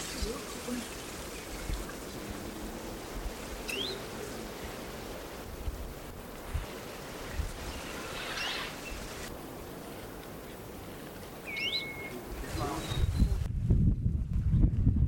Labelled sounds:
Western Bonelli's Warbler (Phylloscopus bonelli)
- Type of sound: call
- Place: Kilnsea, East Riding of Yorkshire, England, United Kingdom
- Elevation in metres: 0
- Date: 2021-10-12 12:30
- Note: Feeding in sycamore canopy at Cliff Farm, Kilnsea. Duration shortened between calls